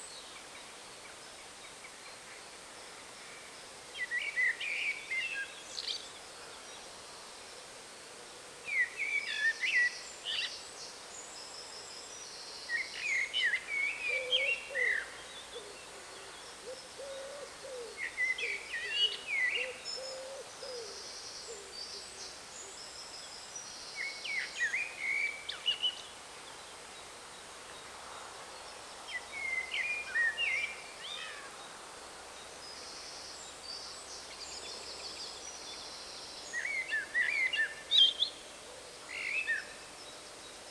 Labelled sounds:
Common Blackbird (Turdus merula)
- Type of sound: song